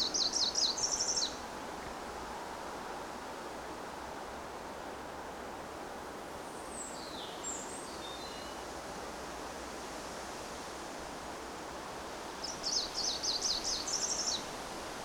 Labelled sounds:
Greenish Warbler (Phylloscopus trochiloides)
- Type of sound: song